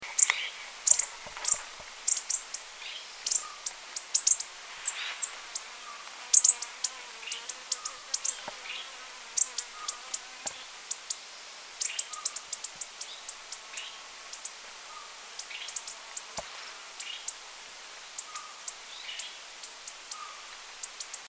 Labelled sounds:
American Bushtit (Psaltriparus minimus)
- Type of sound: call
- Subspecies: grindae
- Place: Sierra Las Pirras, Baja California Sur, Mexico
- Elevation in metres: 1200
- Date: 2015-05-01 09:34